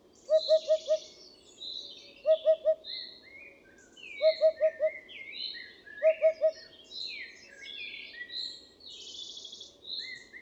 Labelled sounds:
Eurasian Hoopoe (Upupa epops)